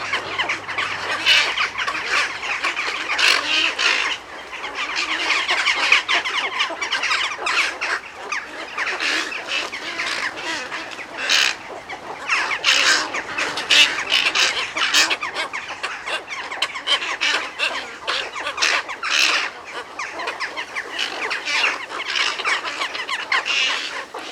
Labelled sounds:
Western Cattle Egret (Bubulcus ibis)